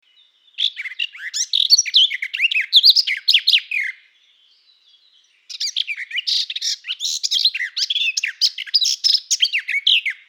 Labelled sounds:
Garden Warbler (Sylvia borin)
- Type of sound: song
- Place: Matagne-la-Grande, Namur, Belgium
- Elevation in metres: 200
- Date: 2018-05-20